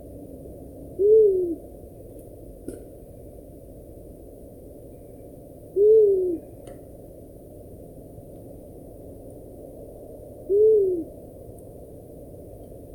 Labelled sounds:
Long-eared Owl (Asio otus)